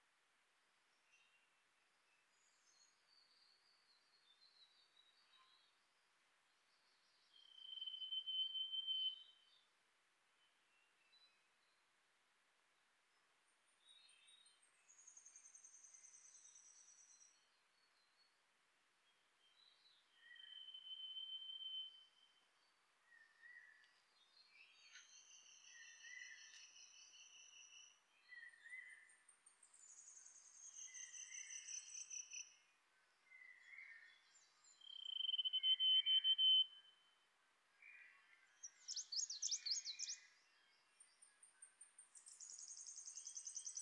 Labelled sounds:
Black-headed Sibia (Heterophasia desgodinsi)
- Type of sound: song